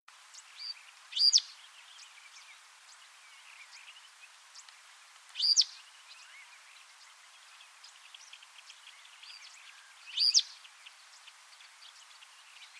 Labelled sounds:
Cape Wagtail (Motacilla capensis)
- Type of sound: call
- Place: Port Alfred, Western District, Eastern Cape, South Africa
- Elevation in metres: 0
- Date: 2019-07-27 13:30
- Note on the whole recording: Bird calling the single note call from a pole above a pool of water on a calm day in winter